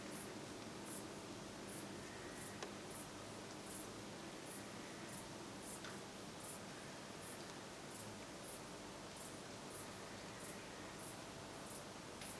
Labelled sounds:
Western Barn Owl (Tyto alba)
- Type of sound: flight call
- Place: Les Molières, Essonne, Île-de-France, France
- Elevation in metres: 170
- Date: 2021-07-26 00:30